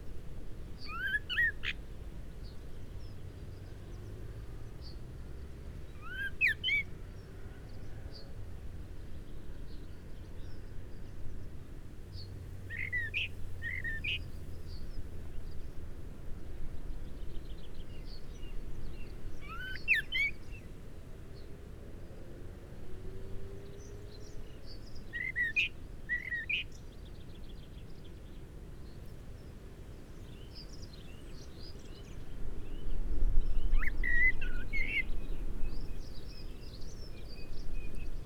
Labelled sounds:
Common Blackbird (Turdus merula)
- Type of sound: song